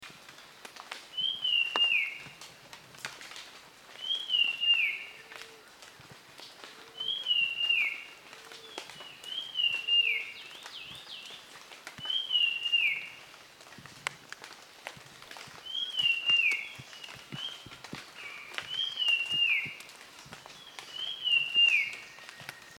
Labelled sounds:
Puff-throated Babbler (Pellorneum ruficeps)
- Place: Cuc Phuong NP, Vietnam
- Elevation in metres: 200
- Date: 2011-02-21 09:05
- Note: Also pigeonesque mystery on this recording! Update: ex-mystery, solved by Mike Nelson